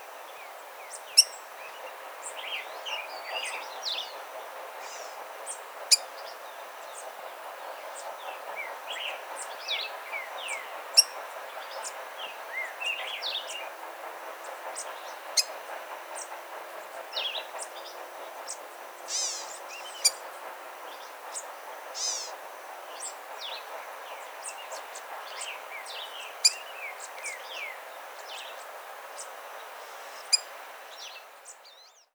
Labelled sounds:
Golden Grosbeak (Pheucticus chrysogaster)
- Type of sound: call
- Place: Gotas De Agua - Bosque Seco, Peru
- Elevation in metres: 700
- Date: 2023-12-15 08:00